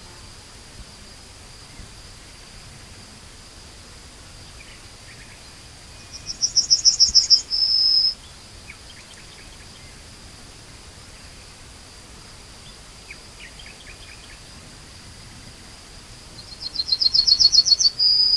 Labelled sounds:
Yellowhammer (Emberiza citrinella)
- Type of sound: song